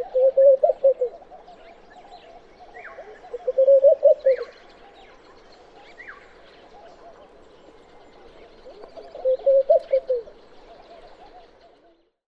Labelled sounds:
Laughing Dove (Spilopelia senegalensis)
- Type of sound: song